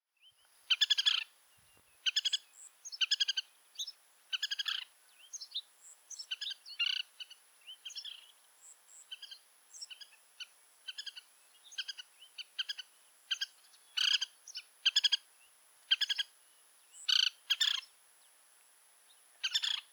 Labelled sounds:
Oriental Pratincole (Glareola maldivarum)
- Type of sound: call
- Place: Ban Na Khouay, Vientiane Prefecture, Laos
- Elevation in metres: 170
- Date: 2021-03-28 08:00
- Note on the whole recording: Several birds in flight near possible breeding site